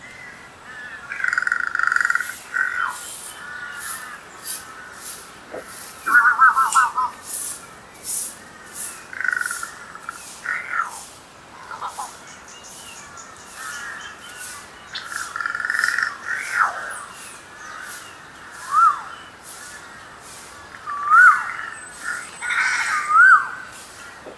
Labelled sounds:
Large-billed Crow (Corvus macrorhynchos)
- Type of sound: call, subsong
- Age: adult
- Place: Yan Nawa (near Bangkok), Sathon, Krung Thep Maha Nakhon, Thailand
- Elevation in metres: 0
- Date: 2023-11-05 10:30